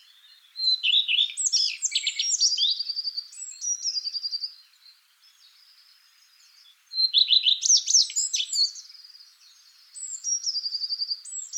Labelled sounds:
Common Redstart (Phoenicurus phoenicurus)
- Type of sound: song